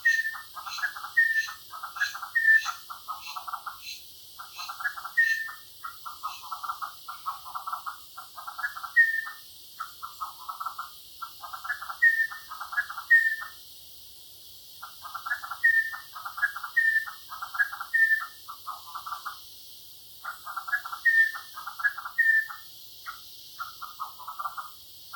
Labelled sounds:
Song Wren (Cyphorhinus phaeocephalus)